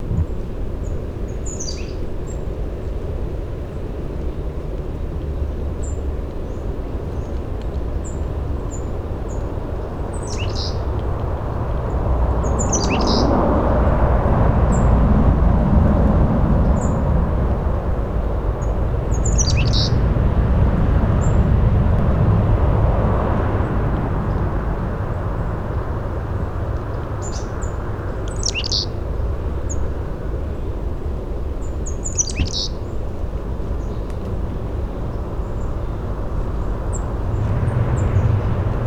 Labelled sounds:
Carolina Chickadee (Poecile carolinensis)
- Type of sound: call
- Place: Capps, Jefferson County, Florida, United States
- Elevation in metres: 50
- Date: 2024-01-13 11:00
- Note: Unmodified except for trimming. At least two birds were making an unusual vocalization heard initially as car slowed to stop at intersection. The birds were in dense broad-leafed trees and were difficult to locate, but one eventually came out on an exposed dead branch where it could be seen (at about 28 seconds into the trimmed recording). Temp. 46 degrees F. and clearing after partly cloudy morning